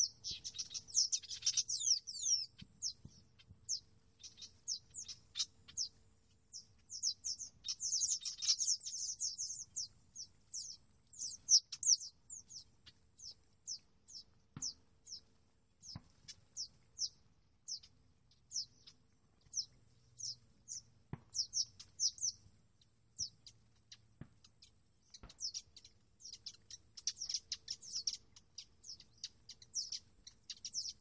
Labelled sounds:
Black-headed Weaver (Ploceus melanocephalus)